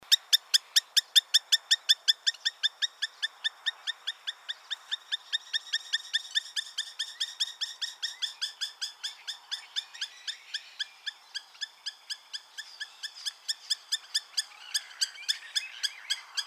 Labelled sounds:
Spur-winged Lapwing (Vanellus spinosus)
- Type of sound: call, maybe this is an alarm call?
- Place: King Abdullah University Of Science And Technology, Rabigh, Makkah Province, Saudi Arabia
- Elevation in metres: 0
- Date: 2021-12-17 07:43